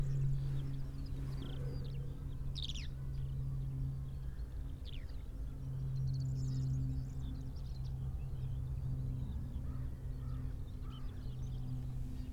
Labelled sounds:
Eurasian Skylark (Alauda arvensis)
- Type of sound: call, flight call
- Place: Ryedale District (near West Heslerton), North Yorkshire, England, United Kingdom
- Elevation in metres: 160
- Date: 2017-04-05 07:34
- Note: Skylark calls ... not filtered ... parabolic ... background noise